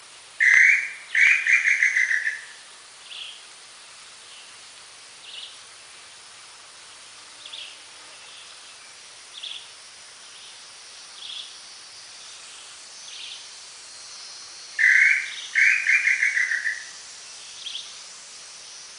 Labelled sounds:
Tataupa Tinamou (Crypturellus tataupa)
- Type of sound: song
- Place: Vidal Ramos, Santa Catarina, Brazil
- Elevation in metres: 360
- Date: 2011-12-16 09:31